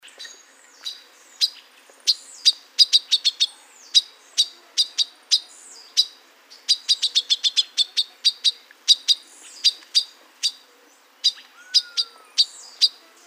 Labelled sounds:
Huallaga Tanager (Ramphocelus melanogaster)
- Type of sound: call
- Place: Quebrada Mishquiyacu, Moyobamba, San Martin, Peru
- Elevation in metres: 1000
- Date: 2009-12-22 12:30